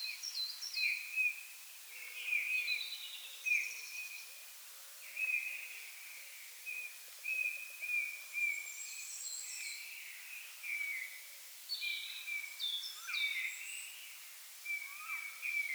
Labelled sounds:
Eurasian Bullfinch (Pyrrhula pyrrhula)